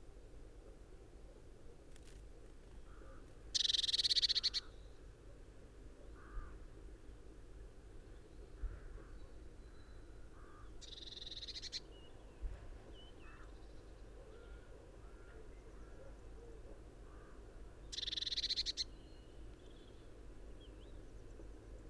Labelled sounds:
Eurasian Blue Tit (Cyanistes caeruleus)
- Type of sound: call